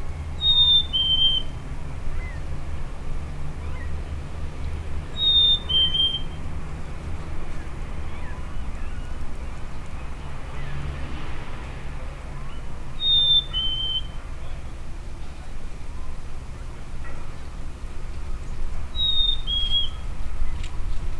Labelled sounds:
Black-capped Chickadee (Poecile atricapillus)
- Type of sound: song